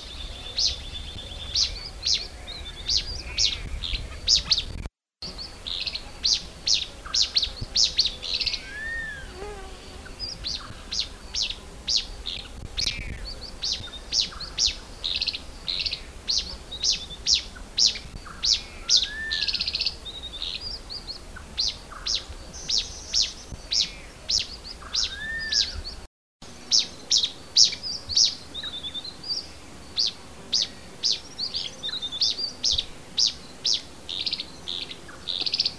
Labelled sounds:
Pale-breasted Spinetail (Synallaxis albescens)
- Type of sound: song